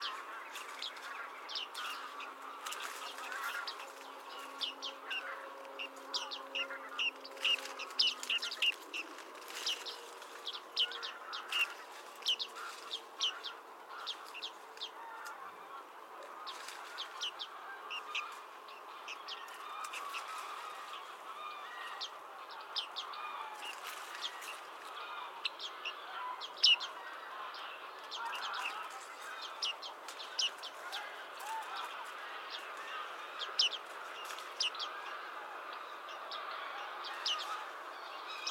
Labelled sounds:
Bearded Reedling (Panurus biarmicus)
- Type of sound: call
- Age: juvenile
- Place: Hjälstaviken, Sweden
- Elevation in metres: 0
- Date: 2021-09-11 16:00